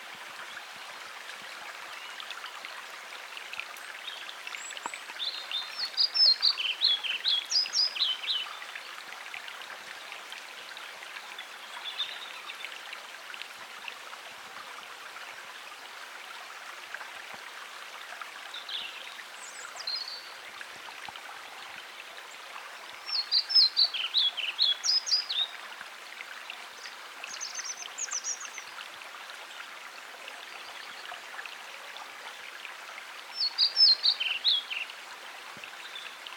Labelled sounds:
European Pied Flycatcher (Ficedula hypoleuca)
- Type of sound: song
- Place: Buttermere, Cumbria, England, United Kingdom
- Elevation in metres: 130
- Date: 2019-05-12 12:55
- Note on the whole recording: Crystallised song given by an adult male from a prominent treetop perch. Some interference from the flowing water of a nearby stream, but otherwise a good recording. High pass filter applied below 1kHz